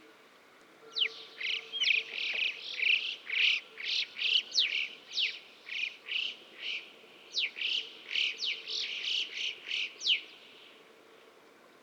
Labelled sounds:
Alpine Chough (Pyrrhocorax graculus)
- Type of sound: song, subsong
- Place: Le Reposoir, Haute-Savoie, Auvergne-Rhône-Alpes, France
- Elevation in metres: 1900
- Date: 2020-06-11 07:00